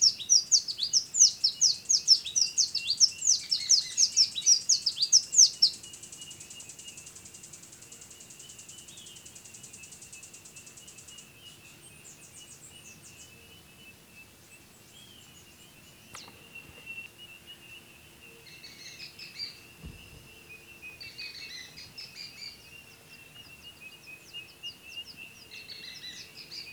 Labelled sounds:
Yellow-crowned Whitestart (Myioborus flavivertex)